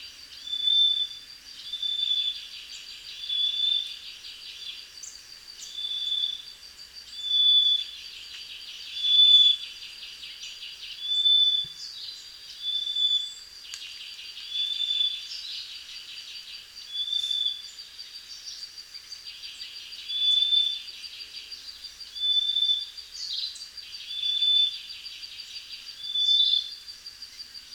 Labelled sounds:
Tawny-crowned Greenlet (Tunchiornis ochraceiceps)
- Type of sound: song
- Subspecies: ochraceiceps
- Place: Chemuyil predio el venado Tulum, Quintana Roo, Mexico
- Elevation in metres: 10
- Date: 2019-05-03 09:30